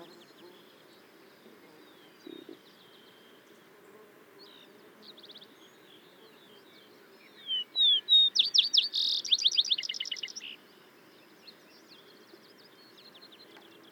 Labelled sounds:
Vesper Sparrow (Pooecetes gramineus)
- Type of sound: song